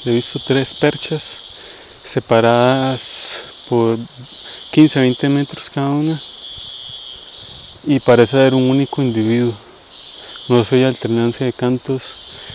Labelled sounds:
Long-billed Hermit (Phaethornis longirostris)
- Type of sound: song